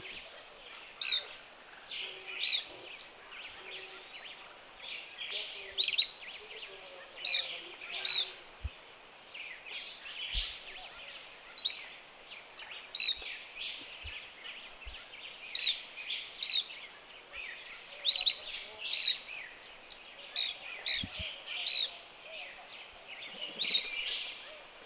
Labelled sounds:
Stolid Flycatcher (Myiarchus stolidus)
- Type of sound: call
- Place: La Placa, Independencia, Dominican Republic
- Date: 2012-03-18